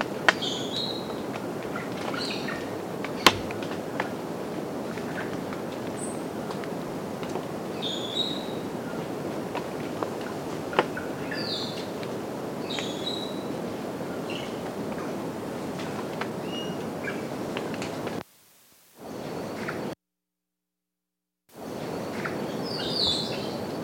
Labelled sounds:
Red-bellied Grackle (Hypopyrrhus pyrohypogaster)